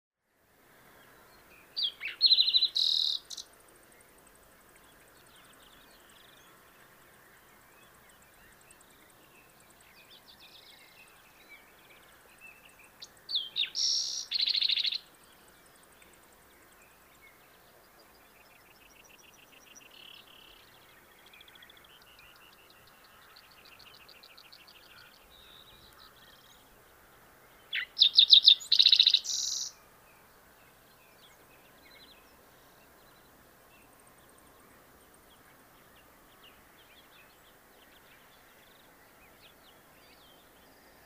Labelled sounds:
Green-tailed Towhee (Pipilo chlorurus)
- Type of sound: song
- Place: Mono Lake, south end, California, United States
- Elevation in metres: 2000
- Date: 2013-05-15 10:11